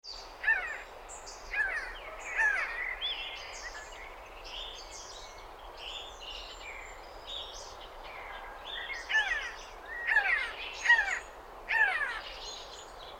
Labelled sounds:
Eurasian Jay (Garrulus glandarius)
- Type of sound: call, flight call
- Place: Gmina Lipowiec Kościelny (near Mława), mławski, mazowieckie, Poland
- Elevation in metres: 140
- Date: 2018-04-11 19:30